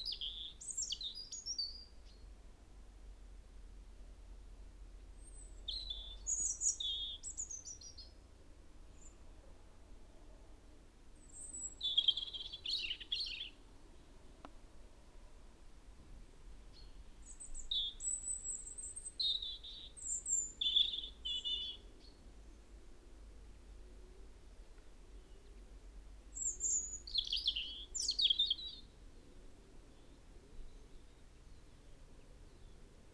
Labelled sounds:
European Robin (Erithacus rubecula)
- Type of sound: song